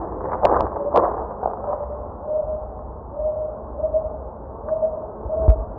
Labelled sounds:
Northern Boobook (Ninox japonica)